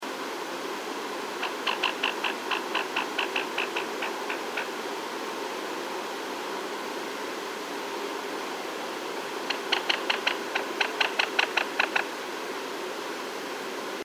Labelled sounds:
Common Moorhen (Gallinula chloropus)
- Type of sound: nocturnal flight call
- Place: Great Britain (near Hexham), Northumberland, England, United Kingdom
- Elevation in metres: 150
- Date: 2022-03-07 01:00